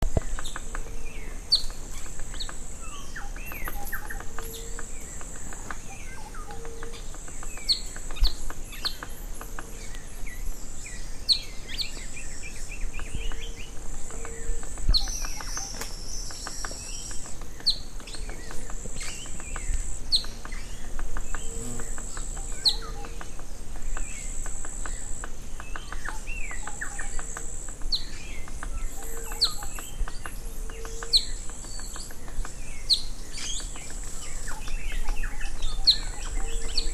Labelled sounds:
Streaked Flycatcher (Myiodynastes maculatus)
- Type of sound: call
- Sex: female
- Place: El Paujil ProAves Reserve, Santander, Colombia
- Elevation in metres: 190
- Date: 2013-01-30 06:30